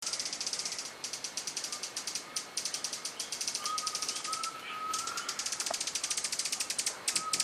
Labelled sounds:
Fork-tailed Woodnymph (Thalurania furcata)
- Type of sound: call, song
- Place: Porto Estrela, Mato Grosso, Brazil
- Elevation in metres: 240
- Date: 2017-09-06 06:30